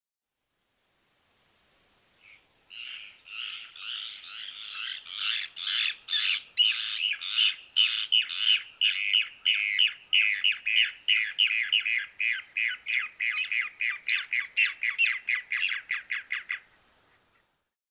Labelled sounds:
Brown Cacholote (Pseudoseisura lophotes)
- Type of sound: song
- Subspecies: argentina
- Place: Estancia El Potrero, Gualeguaychu, Entre Rios, Argentina
- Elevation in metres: 50